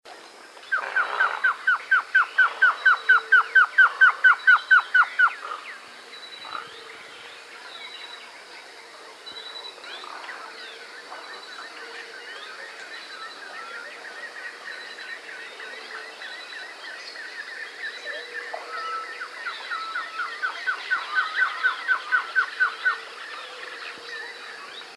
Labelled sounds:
Blue-crowned Trogon (Trogon curucui)
- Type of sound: song
- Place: Rio Pixaim, Poconé, Mato Grosso, Brazil
- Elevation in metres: 120
- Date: 2004-07-10 07:05
- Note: DCB 476-18